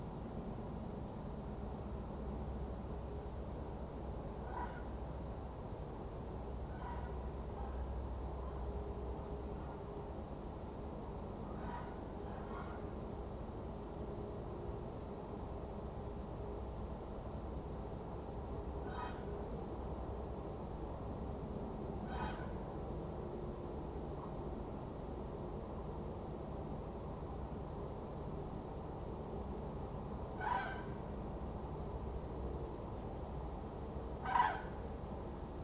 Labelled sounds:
Common Crane (Grus grus)
- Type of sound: nocturnal flight call
- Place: Précy-sous-Thil, Côte-d'Or, Bourgogne-Franche-Comté, France
- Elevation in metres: 320
- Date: 2020-11-05 01:06